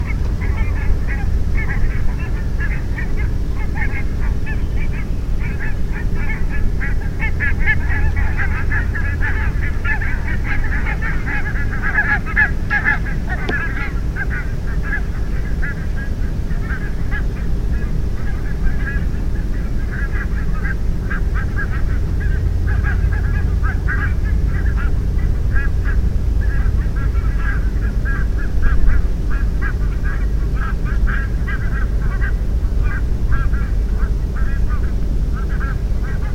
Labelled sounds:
Barnacle Goose (Branta leucopsis)
- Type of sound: nocturnal flight call
- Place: Nationalparkzentrum Wattenmeer (near Cuxhaven), Niedersachsen, Germany
- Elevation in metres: 10
- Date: 2023-05-25 02:30